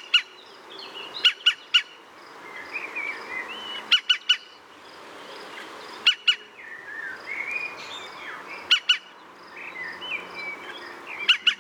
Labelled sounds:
European Green Woodpecker (Picus viridis)
- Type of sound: call